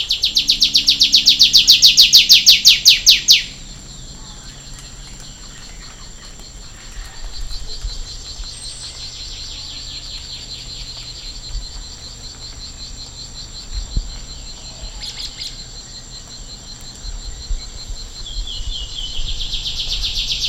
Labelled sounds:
Buff-rumped Warbler (Myiothlypis fulvicauda)
- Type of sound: song